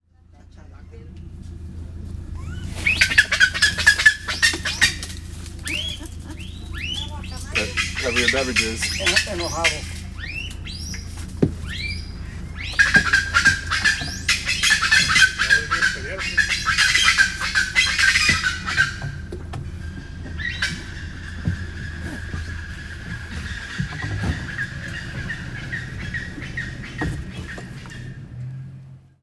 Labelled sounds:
Rufous-bellied Chachalaca (Ortalis wagleri)
- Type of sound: call
- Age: adult
- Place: Matanchén, San Blas, Nayarit, Mexico
- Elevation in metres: 20
- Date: 2023-02-22 10:15
- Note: Bird was calling from about 15 feet up in a tree at the inner visitor's center of the cocodrilo sanctuary. Recorded with Voice Record Pro on iPhoneSE and normalized to -3dB. Beginning and end trimmed to remove noises by the recordist but otherwise no modifications